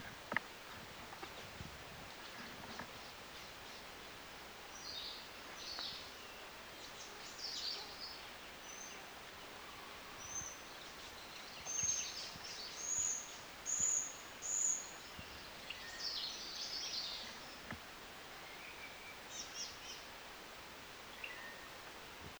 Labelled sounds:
Yellow-olive Flatbill (Tolmomyias sulphurescens)
- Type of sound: song